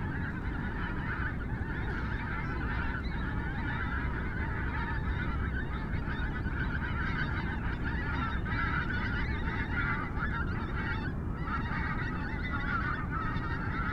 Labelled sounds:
Pink-footed Goose (Anser brachyrhynchus)